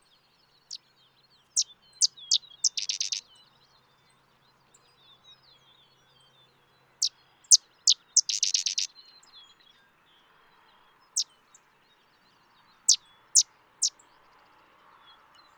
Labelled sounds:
Sedge Wren (Cistothorus stellaris)